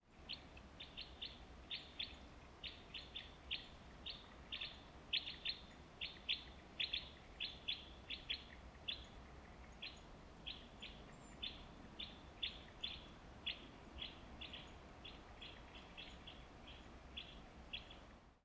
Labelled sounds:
Red Crossbill (Loxia curvirostra)
- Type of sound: flight call
- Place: Bäcksjön, Umeå, Västerbottens län, Sweden
- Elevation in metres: 70
- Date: 2019-03-27 06:00